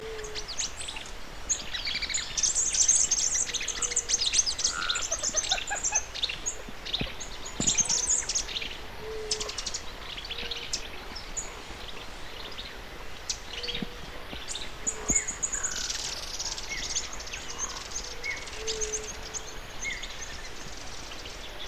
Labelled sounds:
White-eared Conebill (Conirostrum leucogenys)
- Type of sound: song
- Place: Canoabo area, Carabobo, Venezuela
- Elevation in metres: 200
- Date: 1997-03-16 11:00
- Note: ID certainty 100%. (Archiv. tape 56 side B track 5 seq. C)